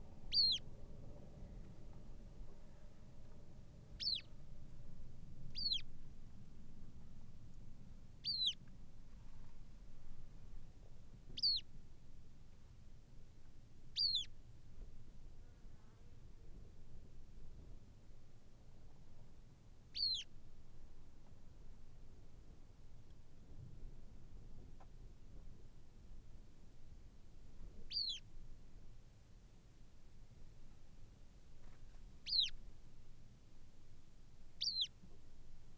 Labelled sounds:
Puna Miner (Geositta punensis)